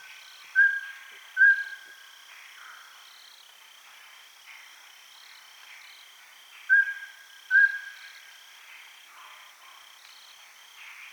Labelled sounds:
Mountain Scops Owl (Otus spilocephalus)
- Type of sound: song
- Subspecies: hambroecki
- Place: Huben, Linnei Township, Yunlin County, Taiwan Province, Taiwan
- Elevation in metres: 160
- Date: 2017-03-08 03:00